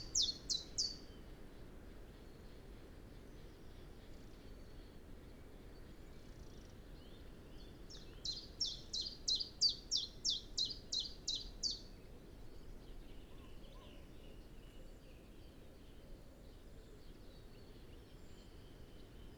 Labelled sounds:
Common Chiffchaff (Phylloscopus collybita)
- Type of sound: song